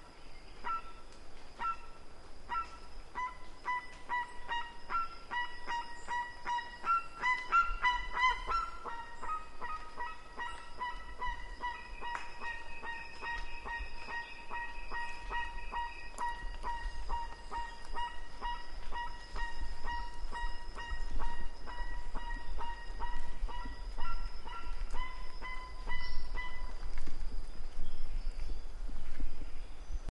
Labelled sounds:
Crested Guan (Penelope purpurascens)
- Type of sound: call